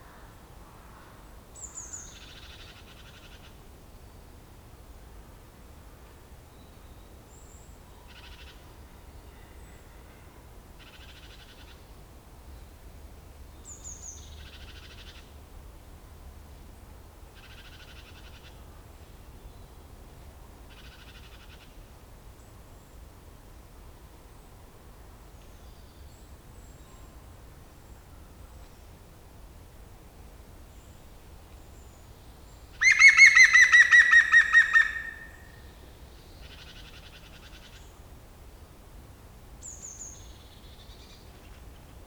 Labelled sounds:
European Green Woodpecker (Picus viridis)
- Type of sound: song